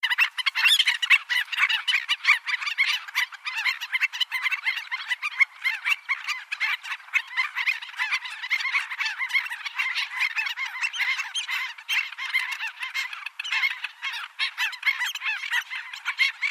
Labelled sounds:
Black-necked Stilt (Himantopus mexicanus)
- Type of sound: alarm call, call, flight call
- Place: Ecuasal, Salinas, Santa Elena, Ecuador
- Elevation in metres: 0
- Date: 2015-01-23 10:00